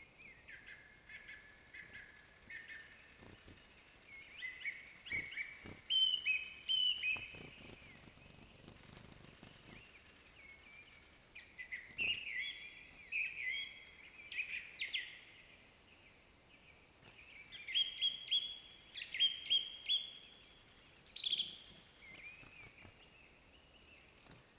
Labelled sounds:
Goldcrest (Regulus regulus)
- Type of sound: call